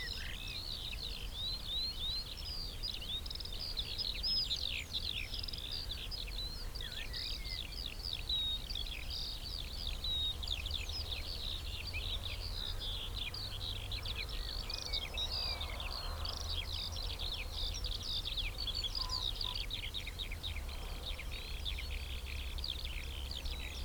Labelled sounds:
Eurasian Skylark (Alauda arvensis)
- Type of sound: song